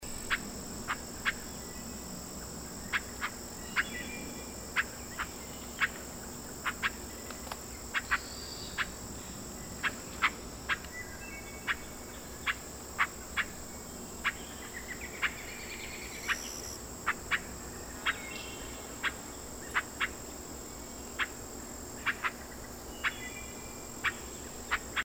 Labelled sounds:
Grey Catbird (Dumetella carolinensis)
- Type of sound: call
- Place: Huntingdon Valley, PA, United States
- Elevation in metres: 50
- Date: 2010-07-31